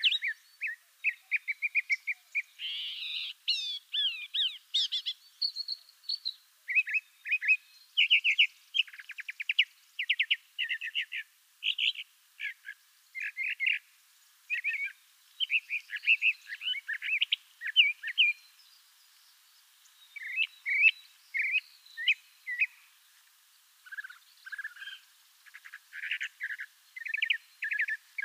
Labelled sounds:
Northern Mockingbird (Mimus polyglottos)
- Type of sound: song